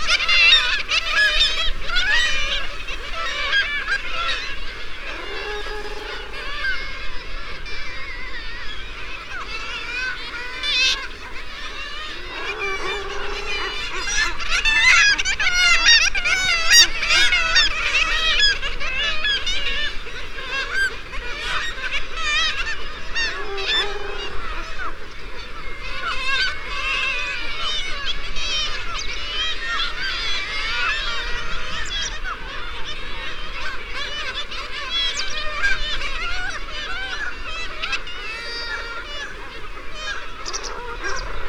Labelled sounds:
Black-legged Kittiwake (Rissa tridactyla)